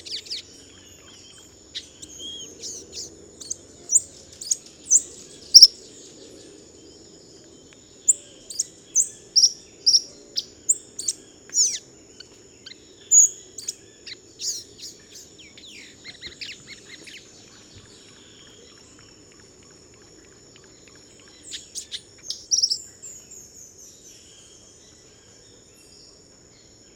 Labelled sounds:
Scaly-breasted Hummingbird (Phaeochroa cuvierii)
- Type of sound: song